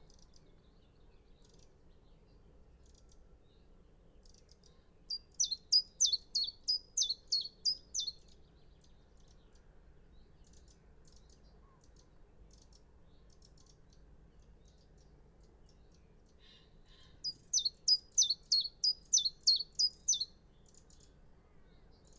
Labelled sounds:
Common Chiffchaff (Phylloscopus collybita)
- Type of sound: song